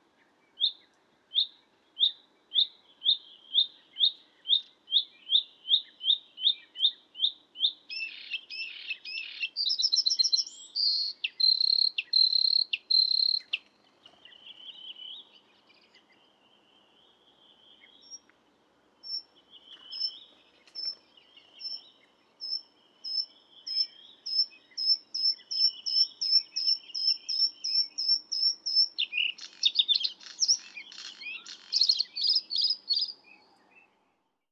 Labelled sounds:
Bluethroat (Luscinia svecica)
- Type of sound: song